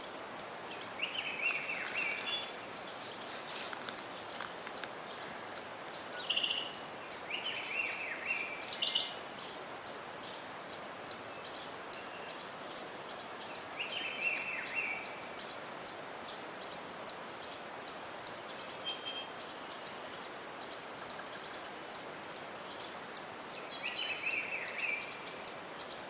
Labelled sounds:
Rufous-browed Peppershrike (Cyclarhis gujanensis)
- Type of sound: song